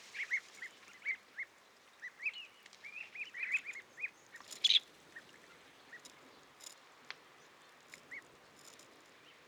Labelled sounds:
Common Ringed Plover (Charadrius hiaticula)
- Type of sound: call, social calls
- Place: Île-de-Sein, Finistère, Bretagne, France
- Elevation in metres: 0
- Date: 2020-08-31 07:00